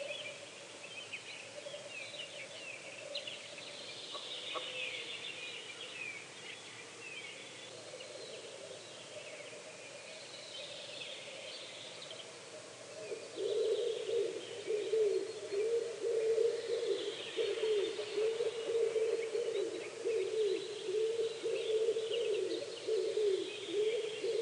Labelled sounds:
Western Capercaillie (Tetrao urogallus)
- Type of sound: call